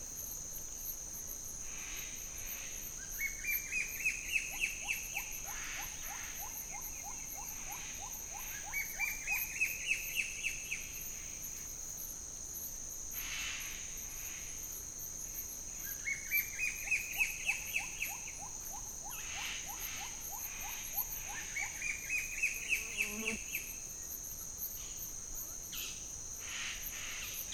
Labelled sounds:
Black-capped Paradise Kingfisher (Tanysiptera nigriceps)
- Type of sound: song